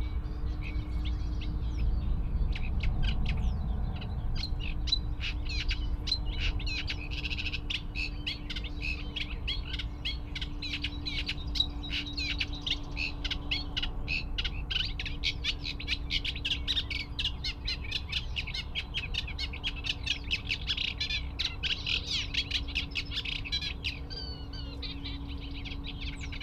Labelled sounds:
Eurasian Reed Warbler (Acrocephalus scirpaceus)
- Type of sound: song